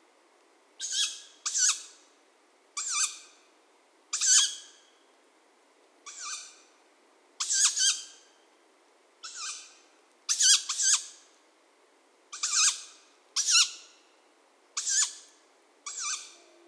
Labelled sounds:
Tawny Owl (Strix aluco)
- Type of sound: begging call